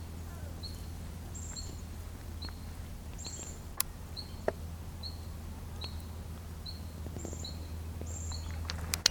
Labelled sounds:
American Bushtit (Psaltriparus minimus)
- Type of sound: call
- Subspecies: melanurus
- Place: Murrieta, Riverside County, California, United States
- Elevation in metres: 550
- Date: 2016-02-20 10:10
- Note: Recording amplified 10x. Background vocalizations from California Ground Squirrel